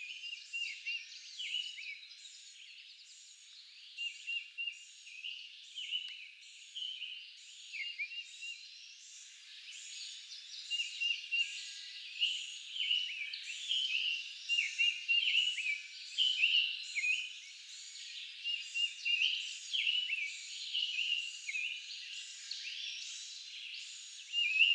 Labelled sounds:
Summer Tanager (Piranga rubra)
- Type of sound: song